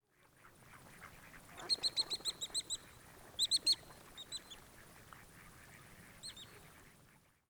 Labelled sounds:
Wood Sandpiper (Tringa glareola)
- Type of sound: flight call
- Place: Gmina Krzywiń (near Krzywiń), Powiat kościański, Wielkopolskie, Poland
- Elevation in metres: 70
- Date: 2021-08-11 22:33